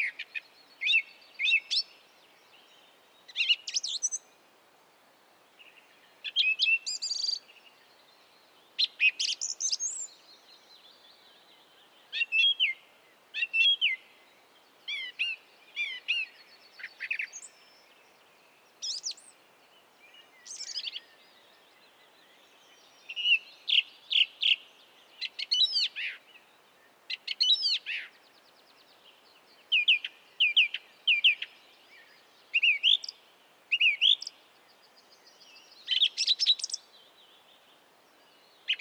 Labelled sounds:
Song Thrush (Turdus philomelos)
- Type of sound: song